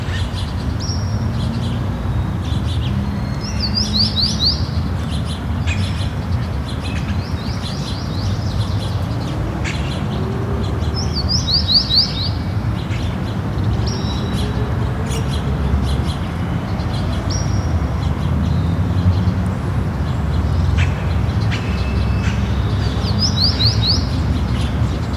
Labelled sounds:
Cinnamon-rumped Seedeater (Sporophila torqueola)
- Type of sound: song
- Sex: male
- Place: Universidad Michoacana university campus, Morelia, Mexico
- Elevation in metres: 1900
- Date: 2012-07-07 10:00
- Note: Urban park. Male bird singing at the top of a tree